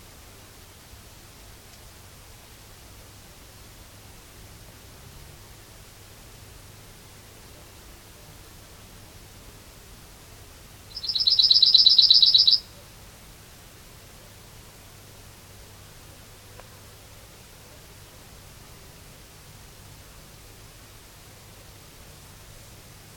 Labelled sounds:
Cirl Bunting (Emberiza cirlus)
- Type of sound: song